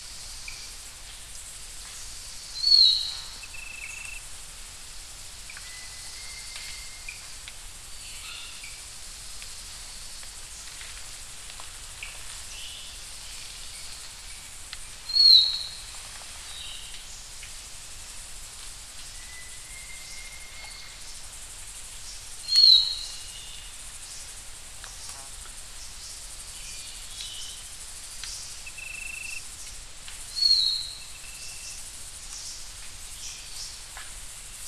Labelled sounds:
Peruvian Antpitta (Grallaricula peruviana)
- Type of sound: song
- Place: San Isidro lodge, Napo, Ecuador
- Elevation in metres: 1800
- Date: 2006-02-21 17:00